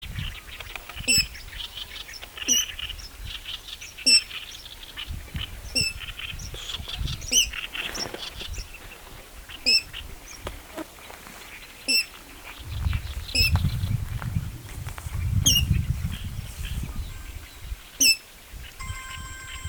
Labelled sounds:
Brown-cheeked Rail (Rallus indicus)
- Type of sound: alarm call
- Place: Khasanskiy rayon, Primorskiy kray, Russian Federation
- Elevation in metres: 130
- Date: 2015-05-08 21:00